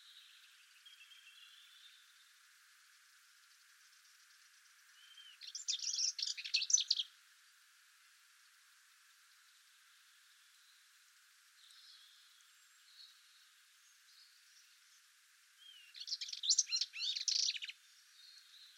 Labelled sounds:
Eastern Subalpine Warbler (Curruca cantillans)
- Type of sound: song